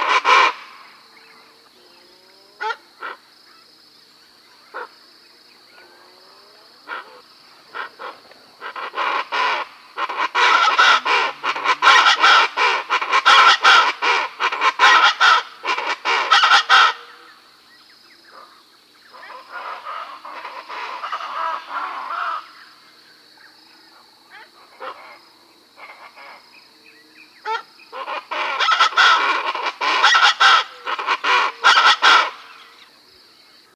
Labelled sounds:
Chaco Chachalaca (Ortalis canicollis)